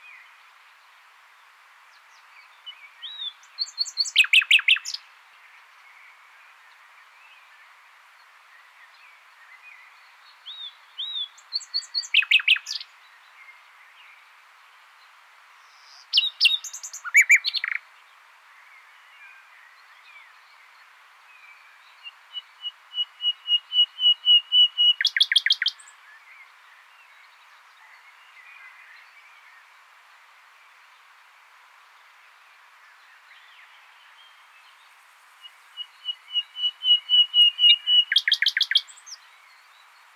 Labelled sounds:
Common Nightingale (Luscinia megarhynchos)
- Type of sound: song